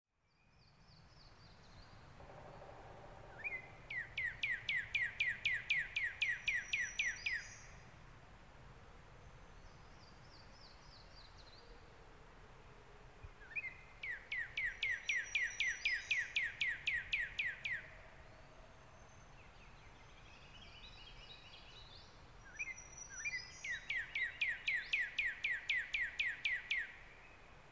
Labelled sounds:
Northern Cardinal (Cardinalis cardinalis)
- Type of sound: song
- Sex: male
- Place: Bankhead National Forest, Brushy Creek, Lawrence County, Alabama, United States
- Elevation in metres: 220
- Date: 2017-04-02 08:30
- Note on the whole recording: No modification, bird singing from high in tree near creek